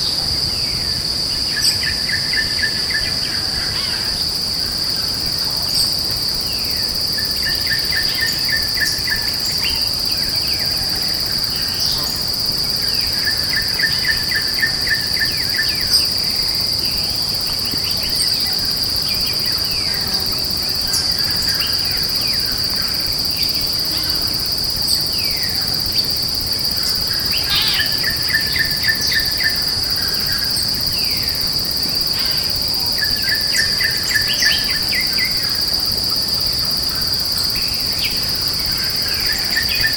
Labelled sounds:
Blue-grey Saltator (Saltator coerulescens)